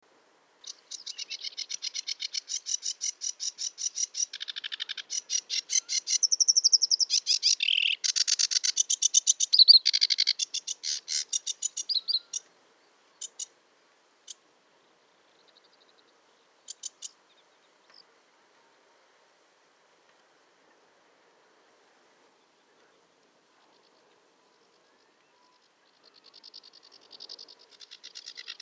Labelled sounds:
Sedge Warbler (Acrocephalus schoenobaenus)
- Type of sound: song
- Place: De Blankaart, Diksmuide, West-Vlaanderen, Belgium
- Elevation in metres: 0
- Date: 2019-05-12